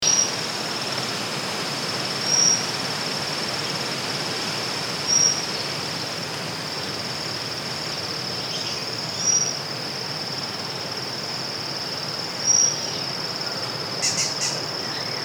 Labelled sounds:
Tanimbar Flycatcher (Ficedula riedeli)
- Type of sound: call
- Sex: male
- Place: Tanimbar Islands: site 3 (approx location), Indonesia
- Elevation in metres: 60
- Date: 2012-08-20 06:50
- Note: Calling from dense understorey